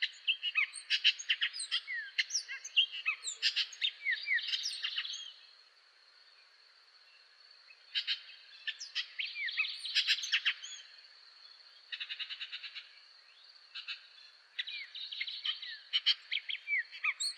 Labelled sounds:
Bullock's Oriole (Icterus bullockii)